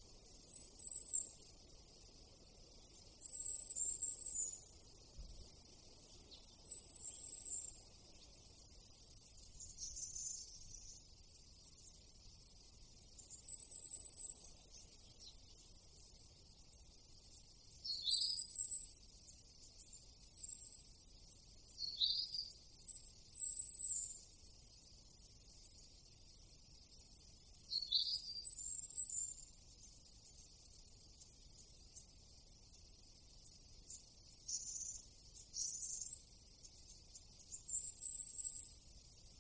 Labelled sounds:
Chestnut-crowned Warbler (Phylloscopus castaniceps)